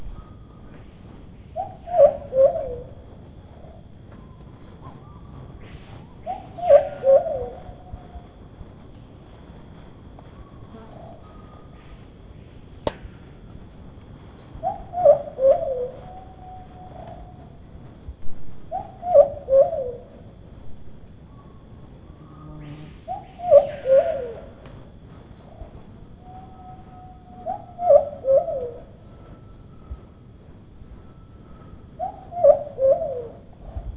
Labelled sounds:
Plumbeous Pigeon (Patagioenas plumbea)
- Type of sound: song
- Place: Cocha Cashu Biological Station, Manu National Park, Peru
- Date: 2001-09-21
- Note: long series of songs, slightly distorted. Habitat: Evergreen lowland forest, Flood plain forest. Ref: CC9A468